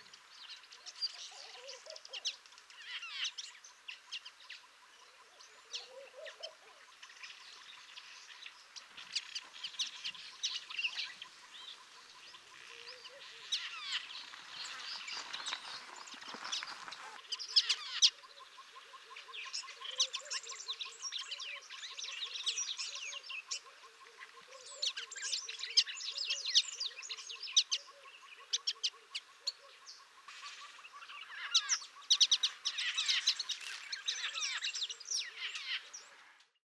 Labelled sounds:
Crimson-rumped Waxbill (Estrilda rhodopyga)
- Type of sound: call